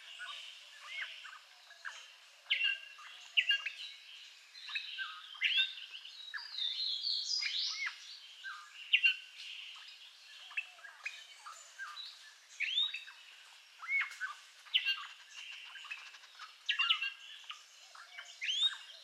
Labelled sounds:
Blue Mockingbird (Melanotis caerulescens)
- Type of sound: song